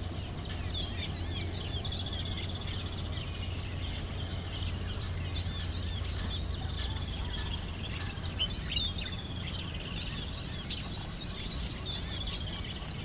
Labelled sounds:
Pygmy Sunbird (Hedydipna platura)